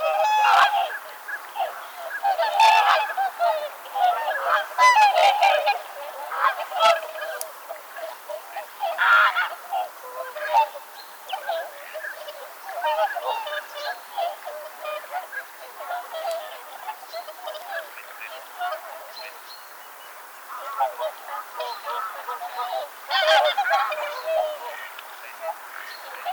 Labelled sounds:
Whooper Swan (Cygnus cygnus)